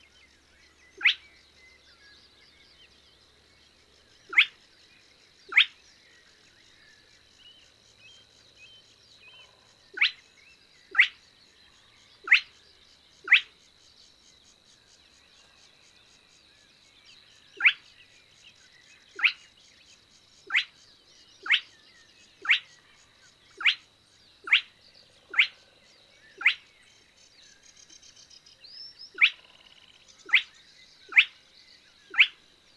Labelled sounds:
Spotted Crake (Porzana porzana)
- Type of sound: song